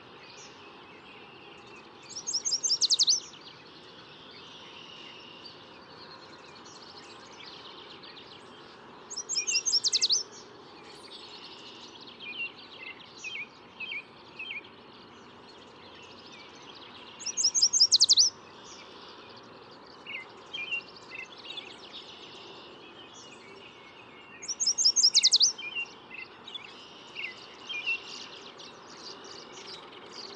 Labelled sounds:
American Yellow Warbler (Setophaga aestiva)
- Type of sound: song
- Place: Mine Falls, Nashua, Hillsborough County, New Hampshire, United States
- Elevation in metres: 50
- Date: 2021-05-15 05:30